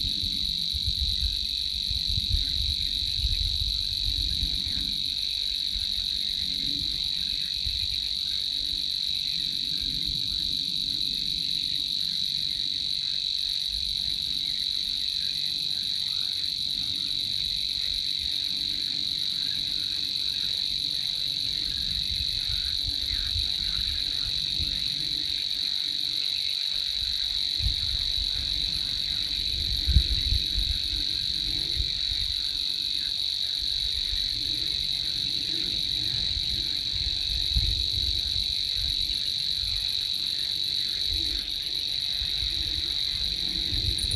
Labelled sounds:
Savi's Warbler (Locustella luscinioides)
- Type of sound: song